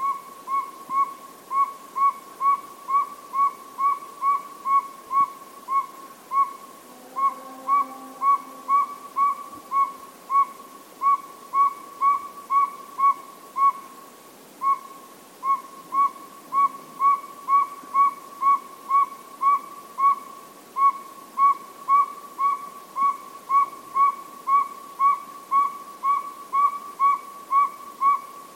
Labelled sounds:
Northern Saw-whet Owl (Aegolius acadicus)